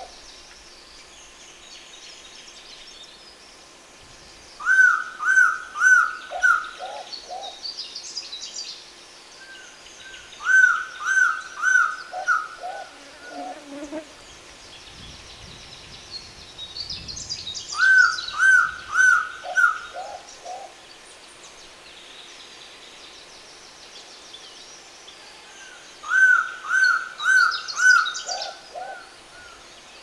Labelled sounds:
Running Coua (Coua cursor)
- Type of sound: song